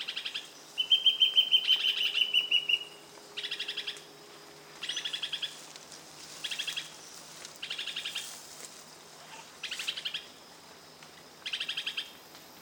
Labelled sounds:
Western Fire-eye (Pyriglena maura)